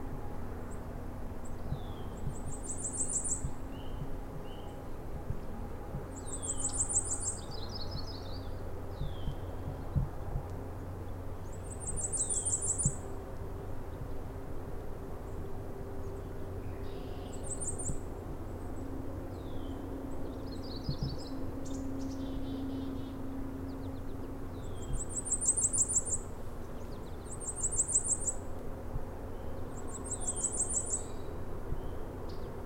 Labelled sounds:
Cape May Warbler (Setophaga tigrina)
- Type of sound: song
- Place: Sacré-Coeur (near Tadoussac), La Haute-Côte-Nord Regional County Municipality, Quebec, Canada
- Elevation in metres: 280
- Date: 2019-05-25 09:00
- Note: By J.P